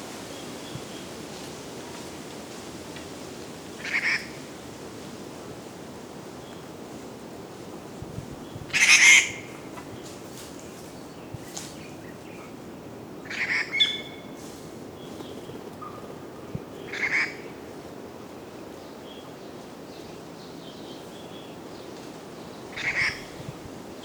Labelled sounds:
Grey Treepie (Dendrocitta formosae)
- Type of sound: song